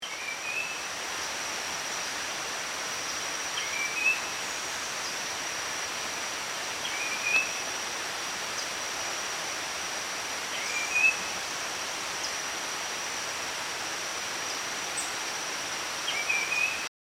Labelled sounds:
White-breasted Wood Wren (Henicorhina leucosticta)
- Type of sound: call
- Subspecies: tropaea
- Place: Río Santiago Nature Resort, Masica, Atlántida, Honduras
- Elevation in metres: 160
- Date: 2013-12-31 07:30
- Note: Mature riparian strip in second growth humid rainforest